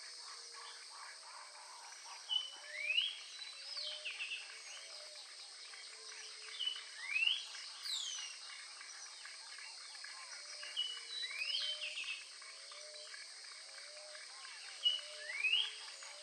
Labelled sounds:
Cinnamon-bellied Saltator (Saltator grandis)
- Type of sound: song